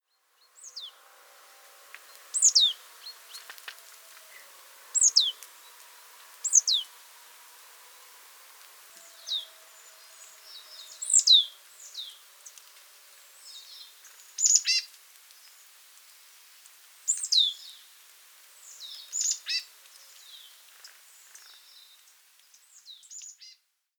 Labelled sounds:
Marsh Tit (Poecile palustris)
- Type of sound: call
- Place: Gaspari, Lessinia, Verona, Veneto, Italy
- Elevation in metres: 1200
- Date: 2017-02-11 11:00